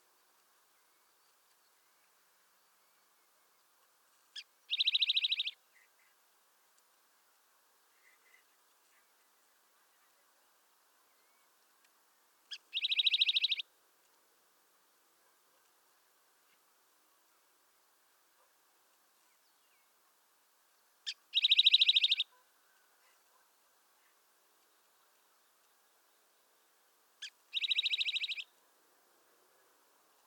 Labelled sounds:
Canyon Towhee (Melozone fusca)
- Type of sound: song